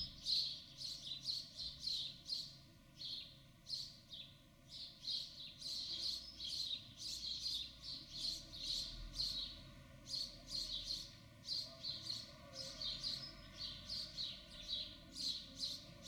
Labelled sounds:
House Sparrow (Passer domesticus)